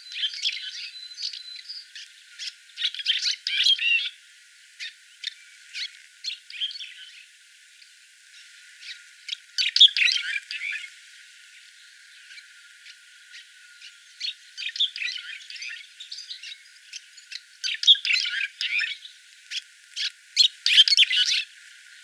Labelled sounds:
Red-rumped Swallow (Cecropis daurica)
- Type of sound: song